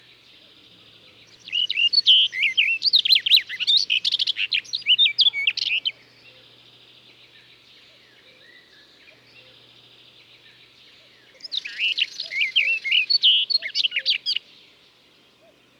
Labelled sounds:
Barred Warbler (Curruca nisoria)
- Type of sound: song
- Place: Penderi, Valles pagasts, Latvia
- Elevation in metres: 40
- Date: 2006-06-04 08:25